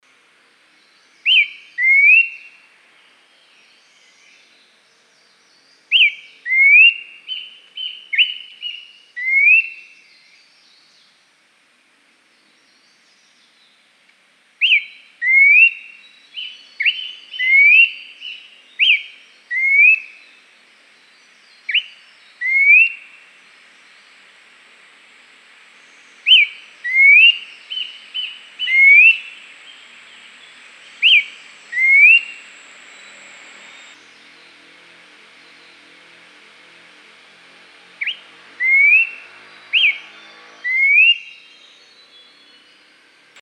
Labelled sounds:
Horsfield's Babbler (Malacocincla sepiaria)
- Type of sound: duet, song
- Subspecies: sepiaria
- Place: Mt Ijen access road, Kabupaten Banyuwangi, Jawa Timur, Indonesia
- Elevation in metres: 1800
- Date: 2019-02-21 06:45